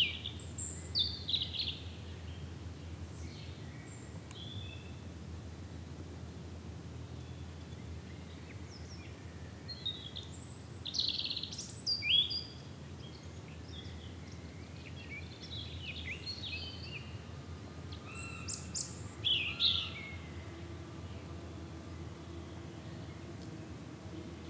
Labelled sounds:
European Robin (Erithacus rubecula)
- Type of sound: song